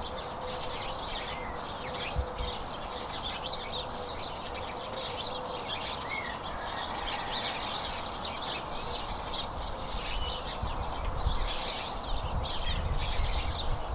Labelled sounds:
House Sparrow (Passer domesticus)
- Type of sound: call